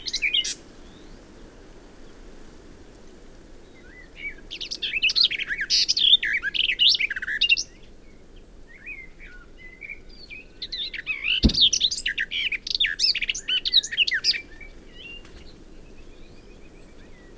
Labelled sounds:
Garden Warbler (Sylvia borin)
- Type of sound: song
- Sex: male
- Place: Ryedale District (near Helperthorpe), North Yorkshire, England, United Kingdom
- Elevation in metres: 80
- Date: 2011-05-11 06:20